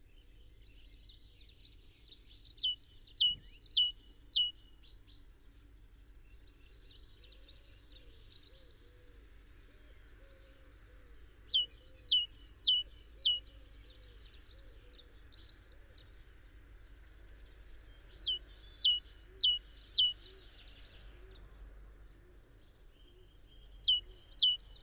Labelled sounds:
Great Tit (Parus major)
- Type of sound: song